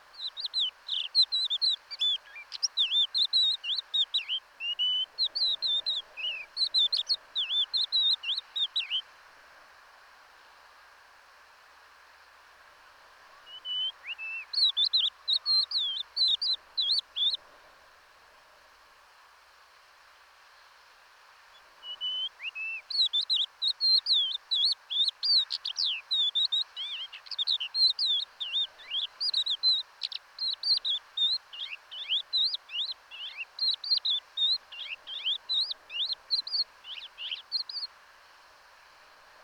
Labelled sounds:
Crested Lark (Galerida cristata)
- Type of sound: song